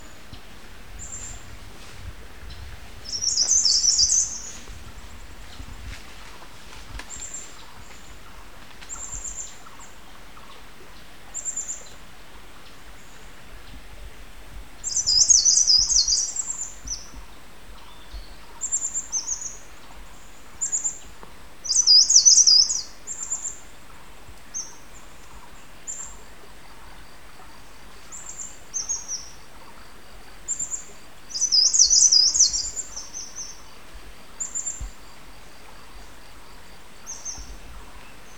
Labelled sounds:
Davison's Leaf Warbler (Phylloscopus intensior)
- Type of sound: song
- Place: Yay Aye Forest Reserve, near Kalau, Myanmar
- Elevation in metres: 1400
- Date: 2019-02-19 10:32